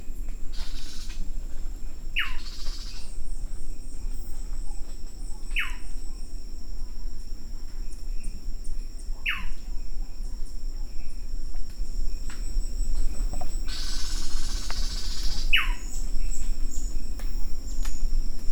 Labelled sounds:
Bay Wren (Cantorchilus nigricapillus)
- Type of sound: call, song
- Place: Rio Caña, Ngäbe-Buglé, Panama
- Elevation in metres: 0
- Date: 2018-09-29 08:17